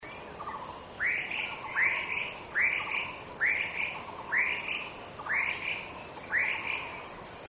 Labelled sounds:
Taiwan Scimitar Babbler (Pomatorhinus musicus)
- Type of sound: call
- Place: Shanshang District, Tainan City, Taiwan
- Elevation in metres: 40
- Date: 2014-04-01 07:20
- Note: A continuous 2-noted call